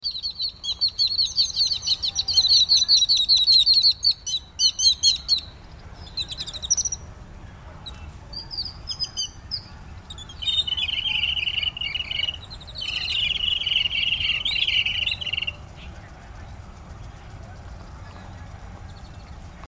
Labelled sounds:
Yellow-billed Babbler (Argya affinis)
- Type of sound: Call
- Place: Manipal, India
- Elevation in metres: 117
- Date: 2012-01-06 07:45
- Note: An entire flock calling